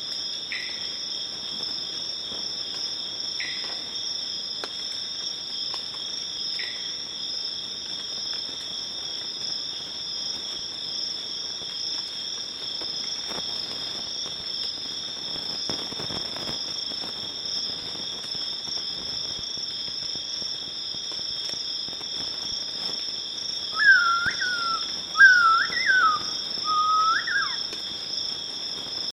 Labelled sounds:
Sri Lanka Bay Owl (Phodilus assimilis)
- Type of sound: song
- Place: Thattekad Bird Sanctuary, India
- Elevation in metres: 700
- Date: 2011-11-03 05:30